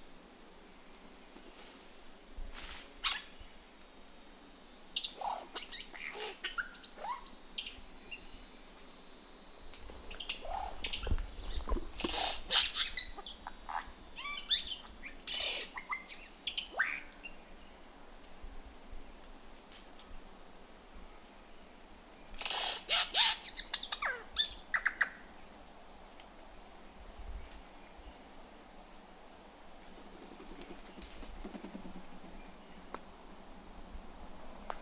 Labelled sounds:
Yellow-rumped Cacique (Cacicus cela)
- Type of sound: song